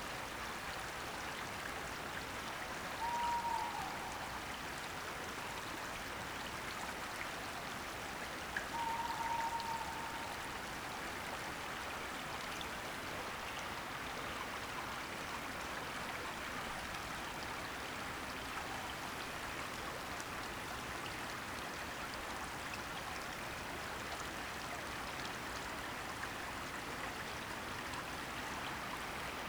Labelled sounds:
Tawny Owl (Strix aluco)
- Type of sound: call, duet, song
- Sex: male
- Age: adult
- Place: Bratislava, Bratislava III, Bratislava Region, Slovakia
- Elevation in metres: 340
- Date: 2023-11-29 16:30
- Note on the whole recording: two males were calling on the slope, 0 degrees Celsius, no wind, overcast, old beech and mixed forest